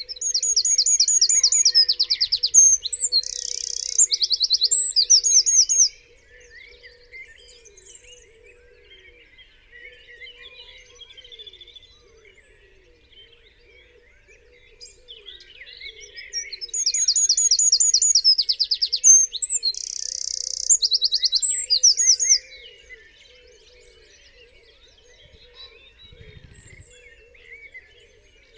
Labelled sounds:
Eurasian Wren (Troglodytes troglodytes)
- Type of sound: song